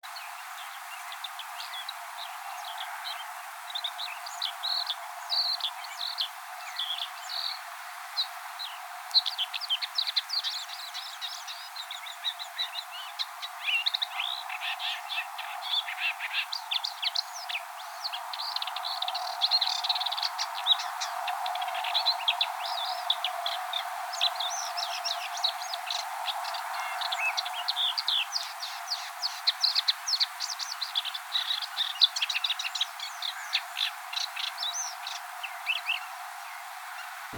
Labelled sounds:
Paddyfield Warbler (Acrocephalus agricola)
- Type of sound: song
- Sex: male
- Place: Kazaly District, Kyzylorda Province, Kazakhstan
- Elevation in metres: 90
- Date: 2014-05-16 05:30